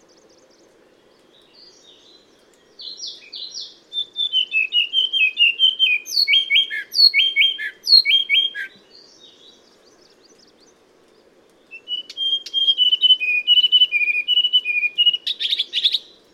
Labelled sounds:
Chinese Blue Flycatcher (Cyornis glaucicomans)
- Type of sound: song